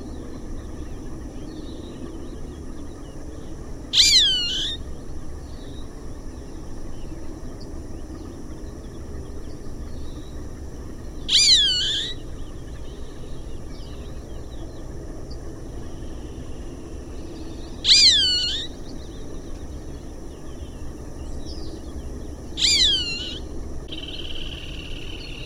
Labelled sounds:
Roadside Hawk (Rupornis magnirostris)
- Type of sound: song